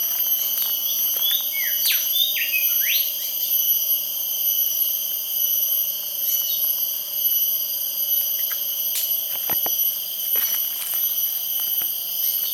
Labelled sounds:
Mangrove Whistler (Pachycephala cinerea)
- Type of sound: song
- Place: Riau Archipelago (coordinates not specific), Indonesia
- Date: 2019-10-29 09:17
- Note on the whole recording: Originally a stereo recording but deleted one track because it was destroyed by static. Bird doesn't call from around 5 sec to 45 sec